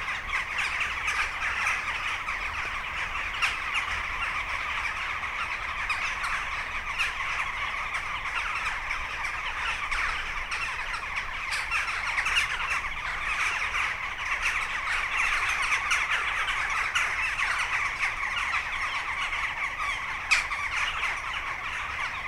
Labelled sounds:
Western Jackdaw (Coloeus monedula)
- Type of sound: call